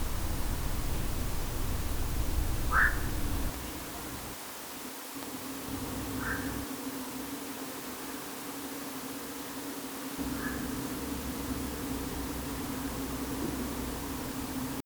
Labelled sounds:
Black-crowned Night Heron (Nycticorax nycticorax)
- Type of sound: nocturnal flight call
- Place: Cuenca Alta del Manzanares (near Soto del Real), Madrid, Comunidad de Madrid, Spain
- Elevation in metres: 950
- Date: 2022-03-23 04:00